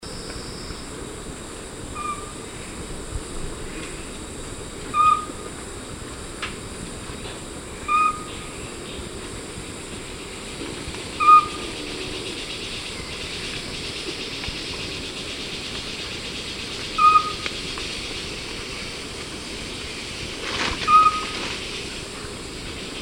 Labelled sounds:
Rusty-belted Tapaculo (Liosceles thoracicus)
- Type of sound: song
- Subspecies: erithacus
- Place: Sucumbíos: 'La Selva Jungle Lodge', n bank Río Napo, Ecuador
- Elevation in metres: 230
- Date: 1992-01-22